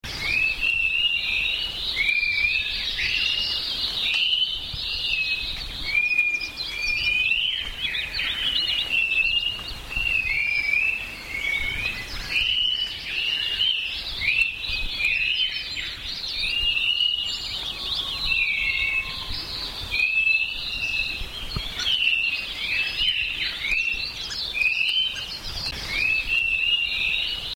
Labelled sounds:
Great Shortwing (Heinrichia calligyna)
- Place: upper Anaso track, Lore Lindu National Park, Sulawesi, Indonesia
- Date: 2006-09-20